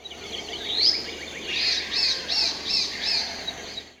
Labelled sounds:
Rufous-banded Honeyeater (Conopophila albogularis)
- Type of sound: call
- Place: Middle Point, Northern Territory, Australia
- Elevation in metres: 20
- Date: 2012-10-25 08:30